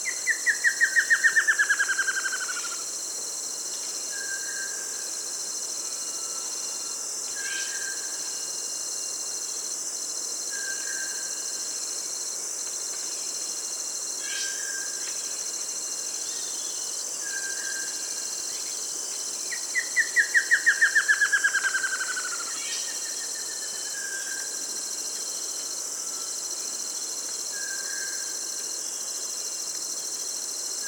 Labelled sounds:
Scarlet-rumped Trogon (Harpactes duvaucelii)
- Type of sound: song